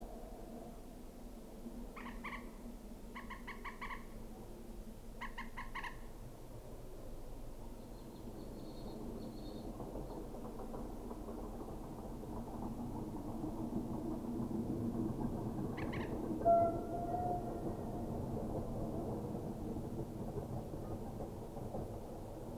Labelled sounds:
Common Moorhen (Gallinula chloropus)
- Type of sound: nocturnal flight call
- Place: Mikhailovka, Tsivil'skiy Rayon, Chuvashia Republic, Russian Federation
- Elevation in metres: 70
- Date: 2023-04-17 22:30